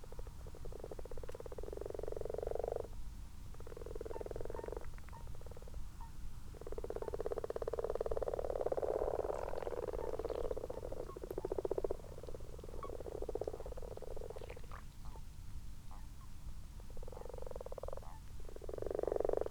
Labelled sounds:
Common Frog (Rana temporaria)
- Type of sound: advertisement call